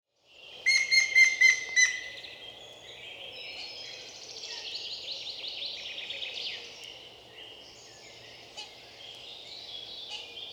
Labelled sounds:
Grey-headed Woodpecker (Picus canus)
- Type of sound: song
- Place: Kvasovo, Berehivs'kyi district, Zakarpattia Oblast, Ukraine
- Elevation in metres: 140
- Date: 2023-04-29 09:10